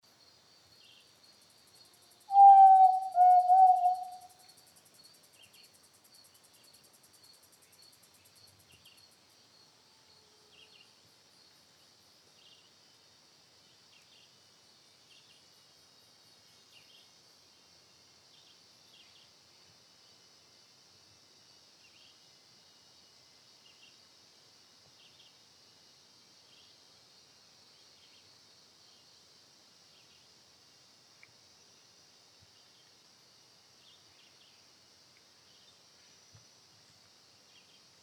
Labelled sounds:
Yellow-legged Tinamou (Crypturellus noctivagus)
- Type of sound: song
- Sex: male
- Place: Rio Preto, Itanhaém, São Paulo, Brazil
- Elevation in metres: 20
- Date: 2016-12-20 10:00